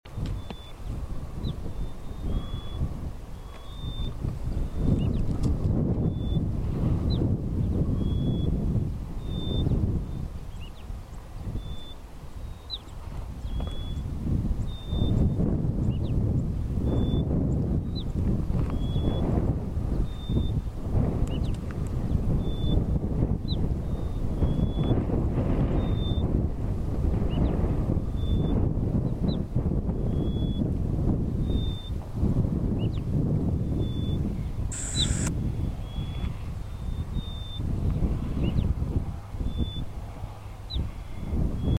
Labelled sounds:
Black-crowned Sparrow-Lark (Eremopterix nigriceps)
- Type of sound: song
- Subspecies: melanauchen
- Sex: male
- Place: Hoele near Sheq R., Yemen
- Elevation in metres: 30
- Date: 2014-01-01 10:30
- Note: Singing in circular display flight about 20m up